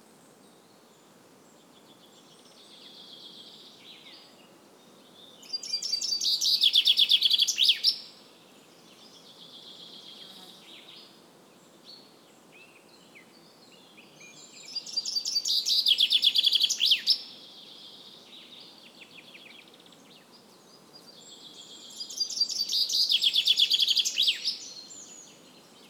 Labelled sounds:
Common Chaffinch (Fringilla coelebs)
- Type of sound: song